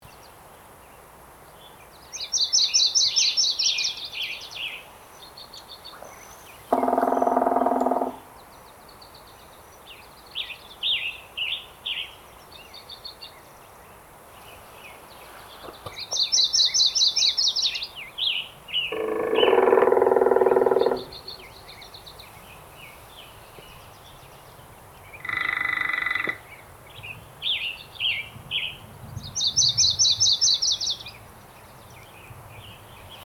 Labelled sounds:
Virginia's Warbler (Leiothlypis virginiae)
- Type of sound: song
- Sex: male
- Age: adult
- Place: Hunter Creek, Gila County, Arizona, United States
- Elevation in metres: 1900
- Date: 2022-05-06 06:00
- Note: About 15m away in midstory of pine forest